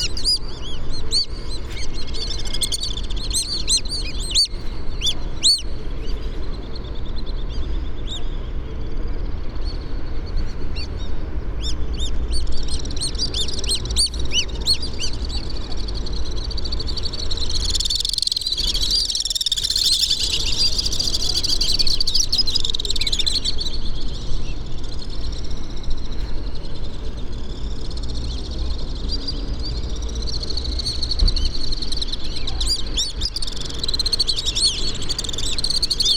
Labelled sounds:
Alpine Swift (Tachymarptis melba)